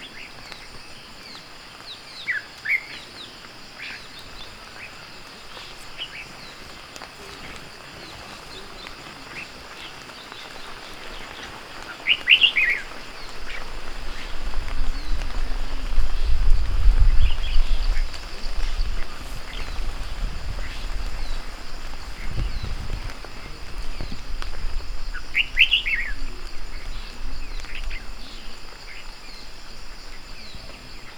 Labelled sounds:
Red-whiskered Bulbul (Pycnonotus jocosus)